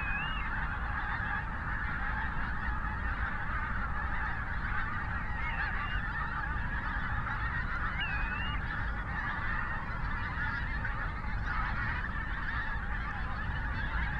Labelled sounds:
Pink-footed Goose (Anser brachyrhynchus)